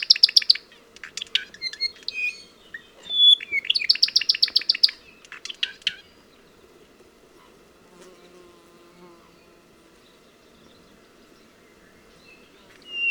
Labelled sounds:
Apapane (Himatione sanguinea)